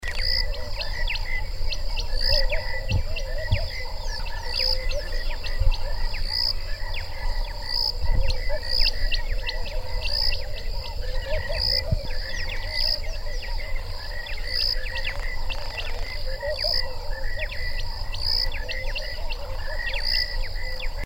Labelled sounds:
Harlequin Quail (Coturnix delegorguei)
- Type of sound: call
- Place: Kruger Park, Ehlanzeni, Mpumalanga, South Africa
- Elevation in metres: 360
- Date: 2017-03-05 06:30
- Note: Quail giving its double-note chit-chit call from grassland